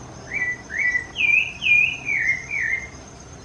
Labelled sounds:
Pale-breasted Thrush (Turdus leucomelas)
- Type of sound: song
- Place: Bombinhas, Bombinhas, Santa Catarina, Brazil
- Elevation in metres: 30
- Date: 2017-11-20 16:00